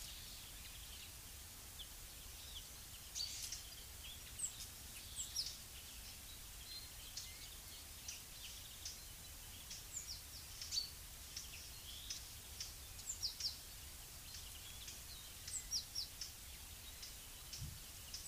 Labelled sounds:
Great Tit (Parus major)
- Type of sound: call